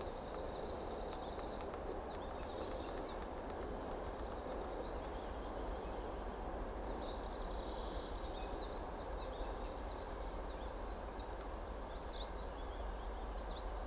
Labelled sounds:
Yellow-browed Warbler (Phylloscopus inornatus)
- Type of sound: song